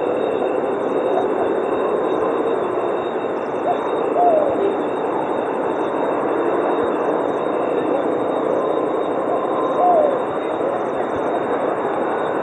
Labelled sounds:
Northern White-faced Owl (Ptilopsis leucotis)
- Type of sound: song